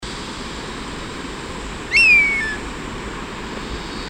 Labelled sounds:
Barred Hawk (Morphnarchus princeps)
- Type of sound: flight call
- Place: Esmeraldas: 1 km SE La Piedra, Ecuador
- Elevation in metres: 650
- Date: 1991-11-24 8:30